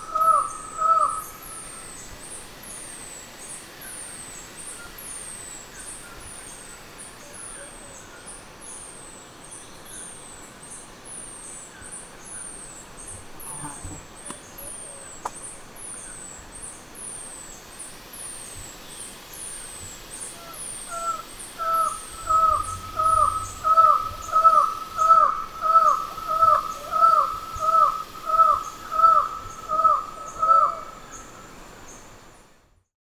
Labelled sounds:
Buckley's Forest Falcon (Micrastur buckleyi)
- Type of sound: call